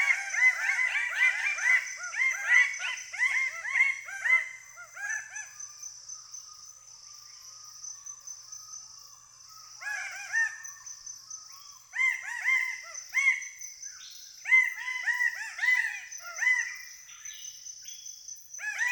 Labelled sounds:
Red Bird-of-paradise (Paradisaea rubra)
- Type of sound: song